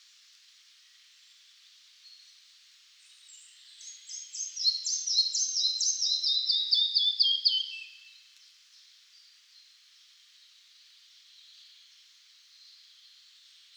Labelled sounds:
Red-breasted Flycatcher (Ficedula parva)